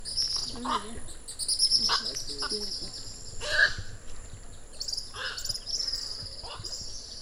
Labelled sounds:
Yellow-crowned Night Heron (Nyctanassa violacea)
- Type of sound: alarm call, call
- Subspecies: bancrofti
- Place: Topolobampo, Ahome, Sinaloa, Mexico
- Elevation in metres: 0
- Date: 2019-08-07 09:00